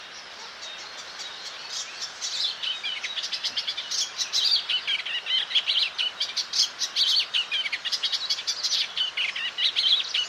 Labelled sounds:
Eastern Olivaceous Warbler (Iduna pallida)
- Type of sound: song
- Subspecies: elaeica
- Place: Limni Agias, Chania, Crete, Greece
- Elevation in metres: 40
- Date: 2013-05-06 06:30
- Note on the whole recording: Singing from dense bushes close to the waters edge